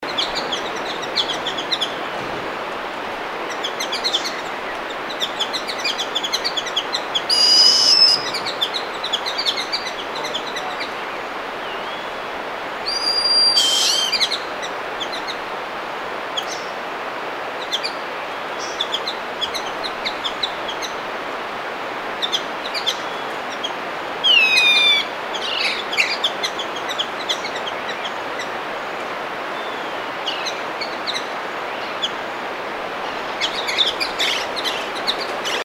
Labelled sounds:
White-throated Laughingthrush (Pterorhinus albogularis)
- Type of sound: call
- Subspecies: albogularis
- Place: Trongsa, Trongsa, Bhutan
- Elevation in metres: 2200
- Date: 2012-11-14 08:00